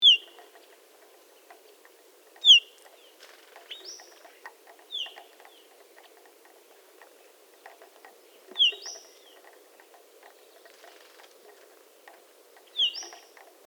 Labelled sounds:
Olive Warbler (Peucedramus taeniatus)
- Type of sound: call
- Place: Barfoot Junction, Cochise Co., Arizona, United States
- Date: 2009-05-20 08:05